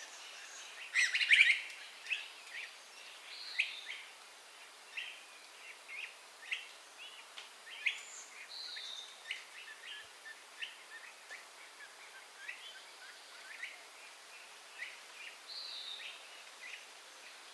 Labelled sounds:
Brown-crested Flycatcher (Myiarchus tyrannulus)
- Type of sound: call